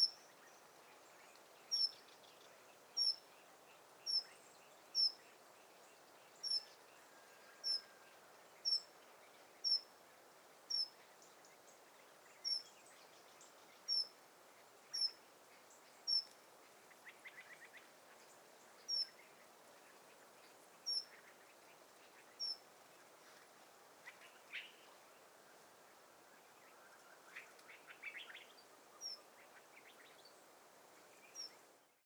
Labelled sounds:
Dunnock (Prunella modularis)
- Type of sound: call